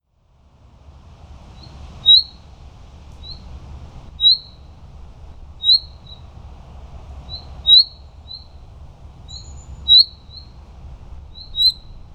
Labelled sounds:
Common Chaffinch (Fringilla coelebs)
- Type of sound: call
- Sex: male
- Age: adult
- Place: Corigliano-Rossano (near Corigliano Calabro), Province of Cosenza, Calabria, Italy
- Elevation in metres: 10
- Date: 2023-05-22 14:56